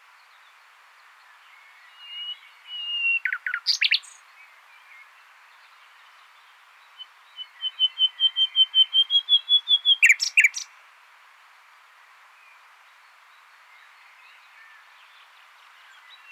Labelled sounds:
Common Nightingale (Luscinia megarhynchos)
- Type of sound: song